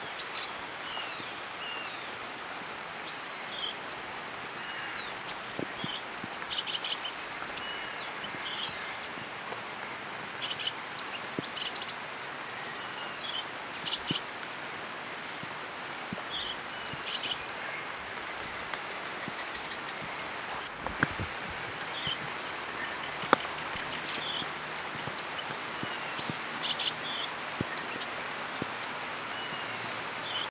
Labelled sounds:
Olive-backed Euphonia (Euphonia gouldi)
- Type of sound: call